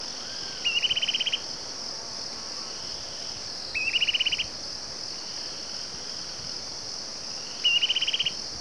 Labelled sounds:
Bran-colored Flycatcher (Myiophobus fasciatus)
- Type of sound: call
- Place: Reserva Ecológica de Guapiassu, RJ, Brazil
- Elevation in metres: 30
- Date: 2008-04-30 14:42